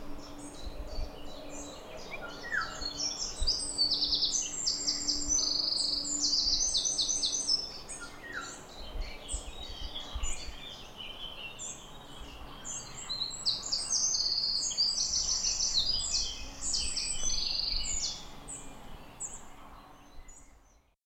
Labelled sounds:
Eurasian Golden Oriole (Oriolus oriolus)
- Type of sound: song